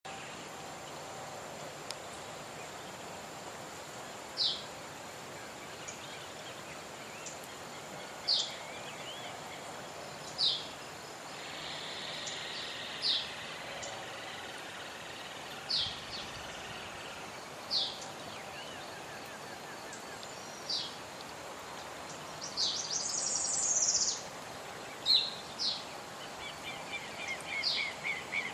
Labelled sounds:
Southern Yellowthroat (Geothlypis velata)
- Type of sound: call
- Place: Terra de Areia, Rio Grande do Sul, Brazil
- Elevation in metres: 20
- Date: 2011-08-05 07:30